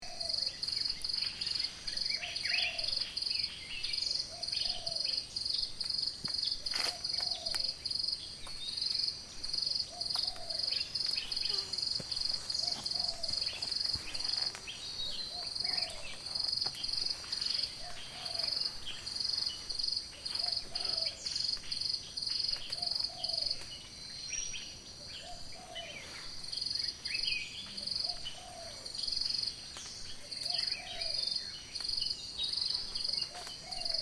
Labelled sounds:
Black-crested Bulbul (Rubigula flaviventris)
- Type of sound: song
- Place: Protection forest, first point count on forest edge, Laos university demostration forest, Vientiane Prefecture, Laos
- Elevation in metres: 240
- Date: 2018-11-18 06:30
- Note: Same male as XC491040. Two minutes later